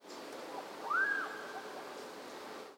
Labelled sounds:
Mute Swan (Cygnus olor)
- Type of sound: call
- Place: Groß-Gerau (near Riedstadt), Darmstadt, Hessen, Germany
- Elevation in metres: 80
- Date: 2020-11-14 12:00
- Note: group of ~10 with juvenil and adult